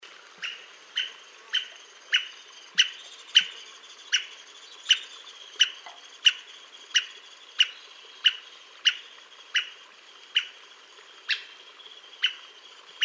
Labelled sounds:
American Three-toed Woodpecker (Picoides dorsalis)
- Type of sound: call
- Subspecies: fasciatus
- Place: Luyben Mainline Access Road, Liard Highway, British Columbia, Canada
- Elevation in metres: 500
- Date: 2014-06-15 16:59
- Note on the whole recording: one of the same two birds continuing to call